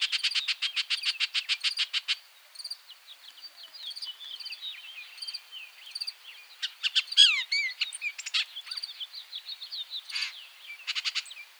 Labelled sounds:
Bullock's Oriole (Icterus bullockii)